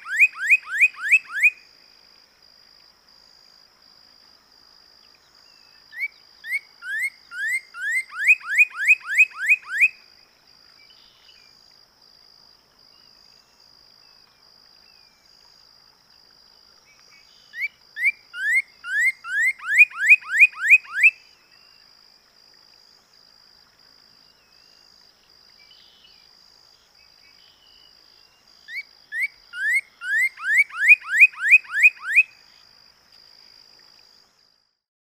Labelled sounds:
Northern Cardinal (Cardinalis cardinalis)
- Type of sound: song